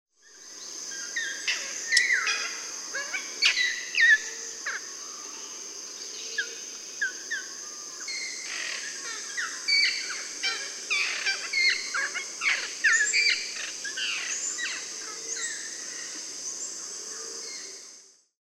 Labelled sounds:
Alexandrine Parakeet (Psittacula eupatria)
- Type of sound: call
- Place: Road to Chidya Tapu, South Andaman County, Andaman and Nicobar Islands, India
- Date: 2017-04-25 7:00